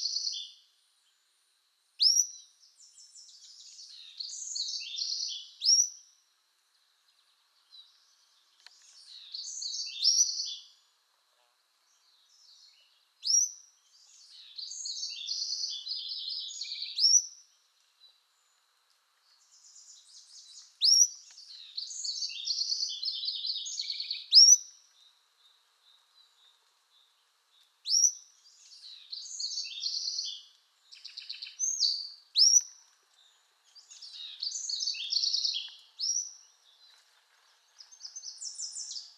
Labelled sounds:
Cordilleran Flycatcher (Empidonax occidentalis)
- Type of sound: call